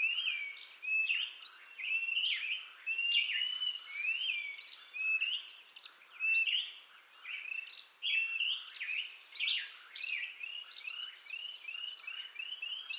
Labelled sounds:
Greater Pewee (Contopus pertinax)
- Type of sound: dawn song